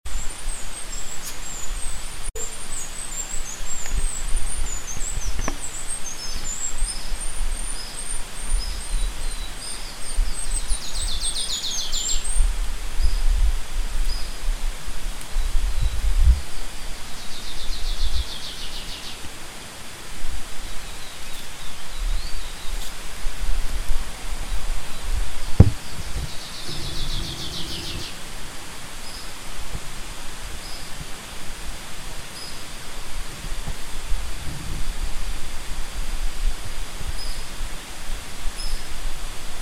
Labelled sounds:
Olive Finch (Arremon castaneiceps)
- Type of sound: call, song
- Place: Pueblo Rico, Risaralda, Colombia
- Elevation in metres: 2000
- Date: 2017-01-27 10:30